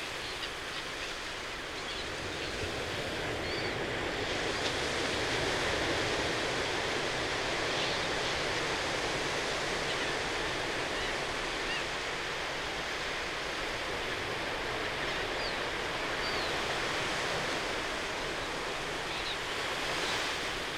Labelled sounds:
Black-headed Gull (Chroicocephalus ridibundus)
- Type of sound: call